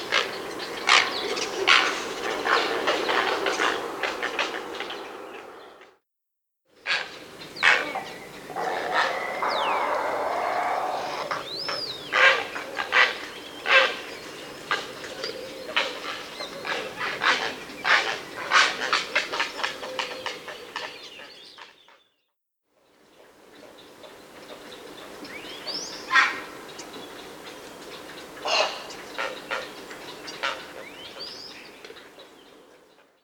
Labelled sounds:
Grey Heron (Ardea cinerea)